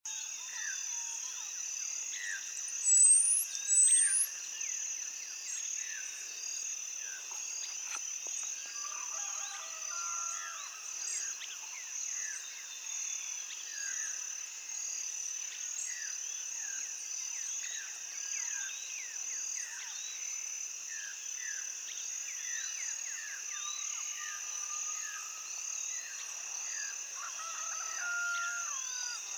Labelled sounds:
Yellow-browed Sparrow (Ammodramus aurifrons)
- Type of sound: song
- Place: Portillo, S of Iberia, Madre de Dios, Peru
- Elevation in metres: 300
- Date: 2011-11-16 05:55